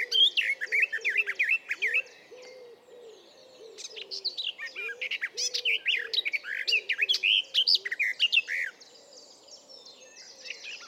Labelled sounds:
Garden Warbler (Sylvia borin)
- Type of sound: song